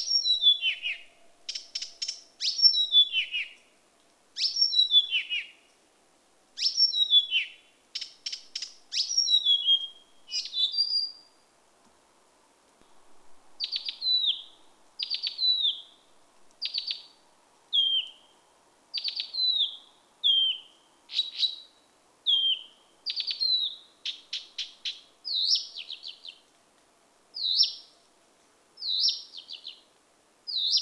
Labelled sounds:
Blyth's Reed Warbler (Acrocephalus dumetorum)